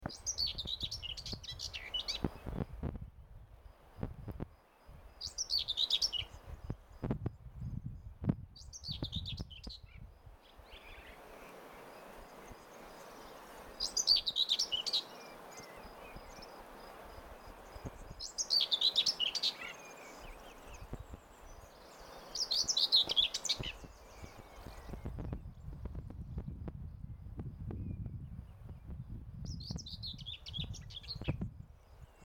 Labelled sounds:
Common Whitethroat (Curruca communis)
- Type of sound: song
- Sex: male
- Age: adult
- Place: Sierra de Béjar (near Béjar), Salamanca, Castilla y León, Spain
- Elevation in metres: 1100
- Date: 2020-05-02 10:30